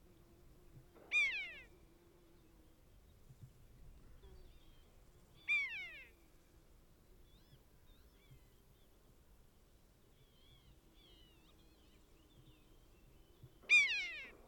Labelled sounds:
Common Buzzard (Buteo buteo)
- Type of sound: flight call
- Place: Bernissart, Hainaut, Wallonie, Belgium
- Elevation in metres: 20
- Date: 2018-07-15 18:00
- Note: Adult calling a juvenile. Telinga Pro 5+ H5N